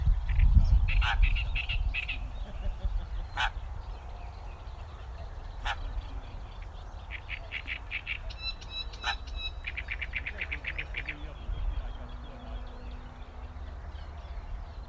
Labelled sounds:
Great Reed Warbler (Acrocephalus arundinaceus)
- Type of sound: song
- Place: Prague, Hlavní město Praha, Prague, Czech Republic
- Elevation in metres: 240
- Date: 2017-05-08 11:30
- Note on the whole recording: Hidden in marsh reed, quite loud, not annoyed by near standing fishermen